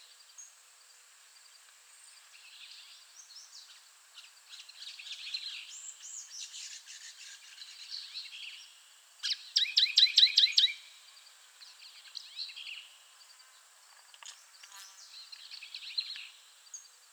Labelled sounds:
Canyon Towhee (Melozone fusca)
- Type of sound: song